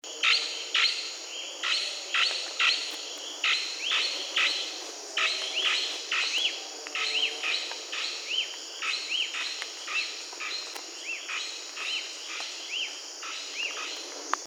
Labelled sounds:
Blue-headed Parrot (Pionus menstruus)
- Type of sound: flight call
- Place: Floresta Estadual Rio Preto-Jacundá, Machadinho d'Oeste, Rondônia, Brazil
- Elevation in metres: 80
- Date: 2014-02-01 09:00